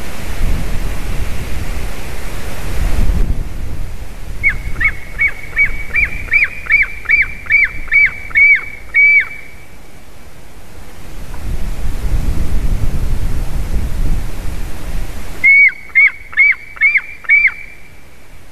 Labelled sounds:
White-tailed Eagle (Haliaeetus albicilla)